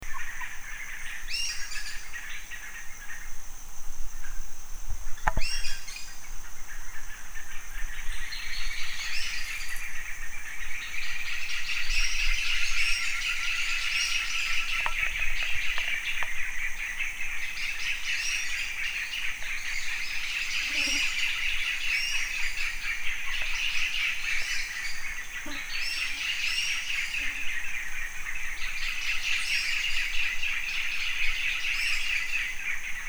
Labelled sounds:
Zimmer's Flatbill (Tolmomyias assimilis)
- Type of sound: call
- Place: Ramal Seringal Cachoeira, Xapuri, Acre, Brazil
- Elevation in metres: 260
- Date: 2013-06-24 06:30